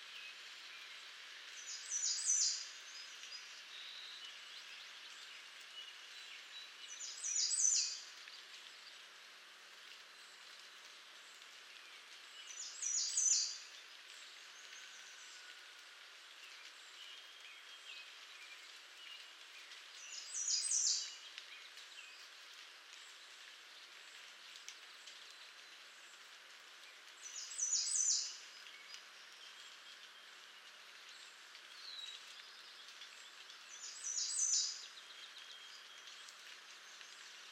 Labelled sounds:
American Redstart (Setophaga ruticilla)
- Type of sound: song